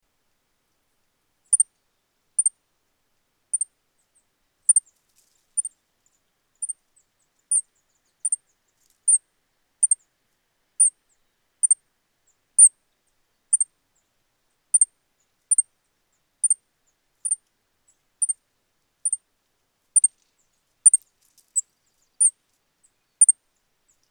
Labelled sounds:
Golden-collared Tanager (Iridosornis jelskii)
- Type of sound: song?
- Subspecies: jelskii
- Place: Bosque Unchog, Huanuco, Peru
- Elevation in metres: 3600
- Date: 2021-09-05 14:00
- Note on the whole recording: Song? from a bird sitting on a prominent exposed perch